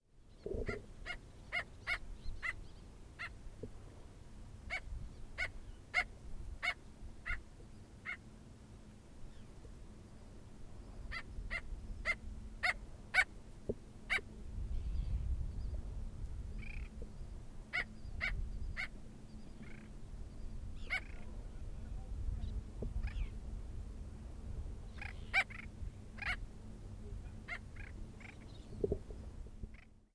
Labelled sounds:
Bridled Tern (Onychoprion anaethetus)
- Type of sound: alarm call
- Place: Abu Dhabi, United Arab Emirates
- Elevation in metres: 0
- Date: 2015-05-15 09:30
- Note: Recorded at same breeding islet as XC251964. Bridled Terns generally remain placid and allow a fairly close approach at their nesting sites in the gulf; this bird was unusually irate, mobbing me as I recorded it